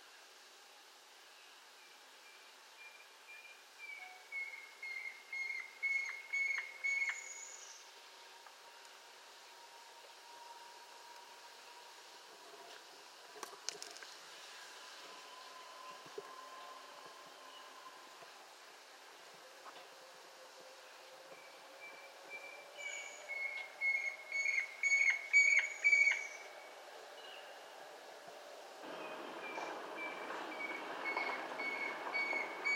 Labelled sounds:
Eared Quetzal (Euptilotis neoxenus)